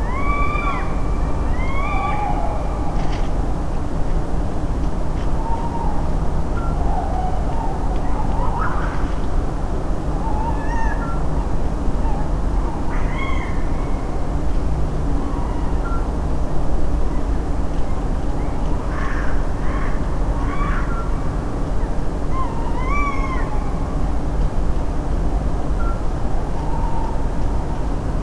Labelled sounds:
Tawny Owl (Strix aluco)
- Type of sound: nocturnal flight call